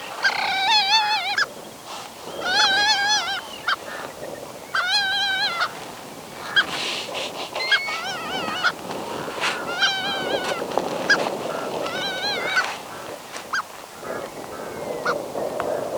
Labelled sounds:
Parasitic Jaeger (Stercorarius parasiticus)
- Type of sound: call
- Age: juvenile
- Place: Eastern Region, Iceland
- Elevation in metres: 10
- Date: 2018-08-02 20:00